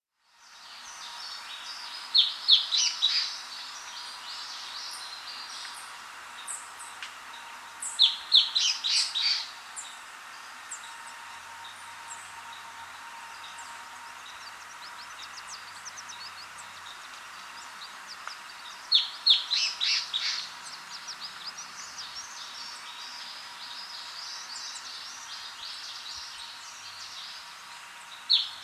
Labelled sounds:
Streak-headed Antbird (Drymophila striaticeps)
- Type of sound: song
- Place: Abra Patricia road, San Martín, Peru
- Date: 2008-01-05 08:00
- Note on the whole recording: ID certainty 100%. (Archiv. tape 526 side A track 110 seq. A)